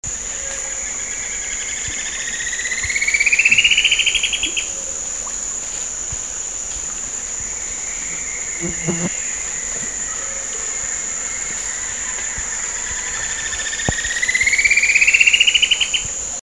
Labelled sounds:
Cinnamon-throated Woodcreeper (Dendrexetastes rufigula)
- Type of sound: song
- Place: Arapahu, Muskita krikri, Suriname
- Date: 2005-06-09